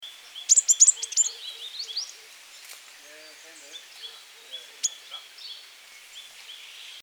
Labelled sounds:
Buff-rumped Thornbill (Acanthiza reguloides)
- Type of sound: song
- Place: Deniliquin area, New South Wales, Australia
- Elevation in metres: 90
- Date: 2015-10-14 10:52